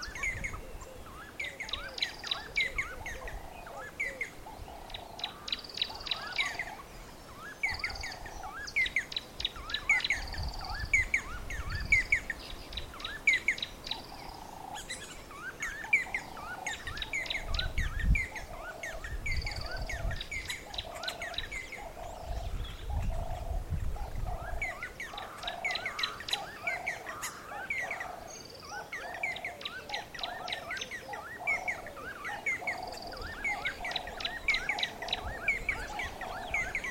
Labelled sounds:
D'Arnaud's Barbet (Trachyphonus darnaudii)
- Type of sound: song